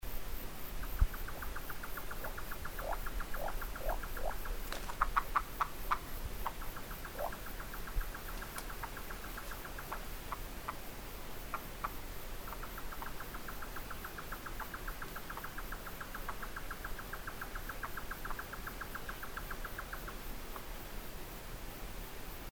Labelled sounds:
Grey Nightjar (Caprimulgus jotaka)
- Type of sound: song
- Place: Lingshan Scenic Area, Beijing, China
- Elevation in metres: 1500
- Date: 2022-06-25 20:16
- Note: two nightjars just landed mumbles weird sound Sony A10